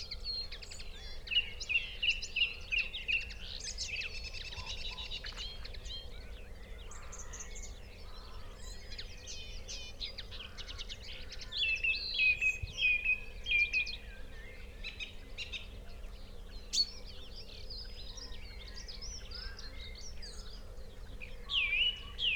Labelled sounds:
Song Thrush (Turdus philomelos)
- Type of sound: song